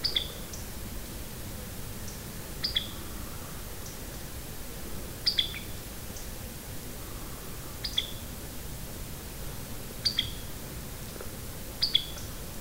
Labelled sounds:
Summer Tanager (Piranga rubra)
- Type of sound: call